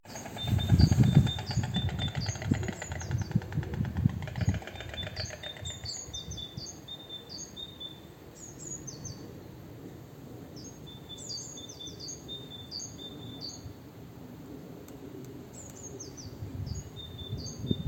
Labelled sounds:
Great Tit (Parus major)
- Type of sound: otras aves, song
- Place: Soto del Real - Reserva de la biosfera Cuencas altas de los ríos Manzanares, Lozoya y Guadarrama, Spain
- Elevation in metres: 900
- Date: 2020-02-07 13:23
- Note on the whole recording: Grabado en casco urbano de pueblo arbolado.Grabación amplificada